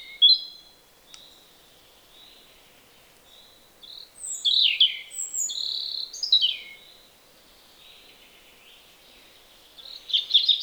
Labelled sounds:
European Robin (Erithacus rubecula)
- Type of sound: song